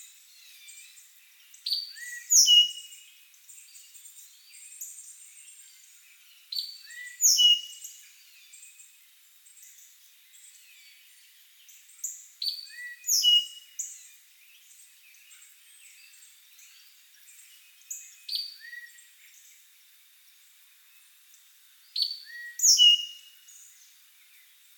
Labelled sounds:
Eastern Towhee (Pipilo erythrophthalmus)
- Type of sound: call